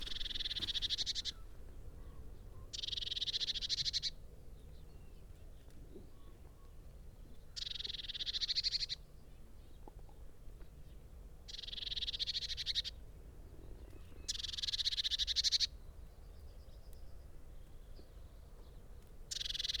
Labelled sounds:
Eurasian Blue Tit (Cyanistes caeruleus)
- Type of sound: call
- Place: Ryedale District (near West Heslerton), North Yorkshire, England, United Kingdom
- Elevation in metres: 170
- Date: 2016-04-04 06:39